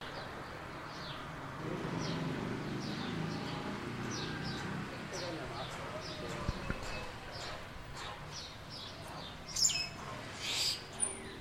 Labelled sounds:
Screaming Cowbird (Molothrus rufoaxillaris)
- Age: adult
- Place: Foz do Iguaçu, Foz do Iguaçu, Paraná, Brazil
- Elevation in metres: 180
- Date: 2020-09-04 12:00